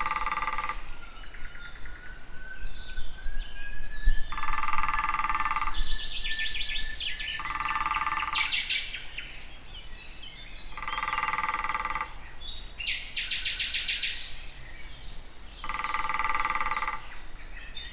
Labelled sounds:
Lesser Spotted Woodpecker (Dryobates minor)
- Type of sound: drumming